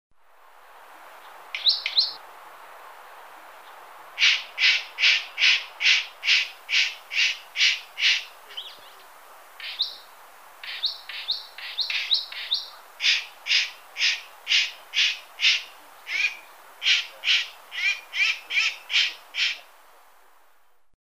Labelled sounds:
Beautiful Jay (Cyanolyca pulchra)
- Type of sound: call
- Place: Pichincha: Tandayapa ridge 3 km SSW Tandayapa, Ecuador
- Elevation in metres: 1750